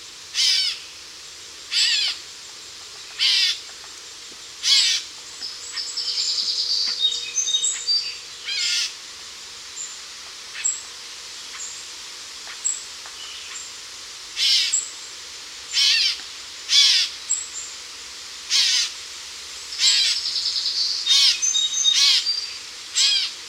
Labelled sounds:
Grey Catbird (Dumetella carolinensis)
- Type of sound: call